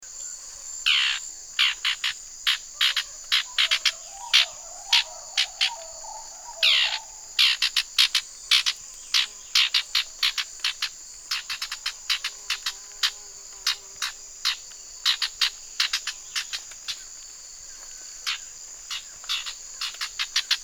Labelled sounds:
Coraya Wren (Pheugopedius coraya)
- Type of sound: call
- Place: Mitu, Vaupes, Colombia
- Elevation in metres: 190
- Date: 2011-06-11 09:30
- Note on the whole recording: natural vocalization; alarm calls from a bird low in dense brush